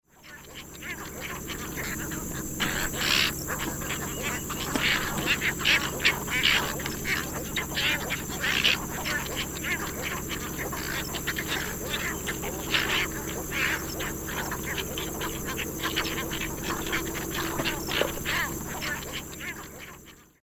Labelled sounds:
Western Cattle Egret (Bubulcus ibis)
- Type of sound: calls
- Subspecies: ibis
- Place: El Oro: 4 km N of Santa Rosa, Ecuador
- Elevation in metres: 80
- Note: Moore et al. 2013: Bird Sounds of Ecuador DVD Group at dusk